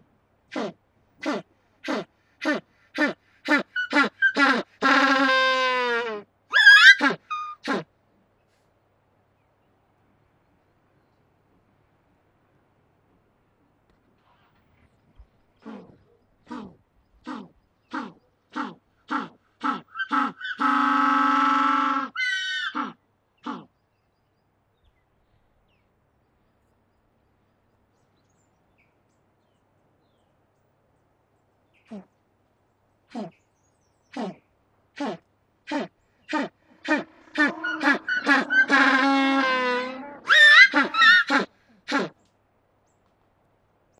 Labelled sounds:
African Penguin (Spheniscus demersus)
- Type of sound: song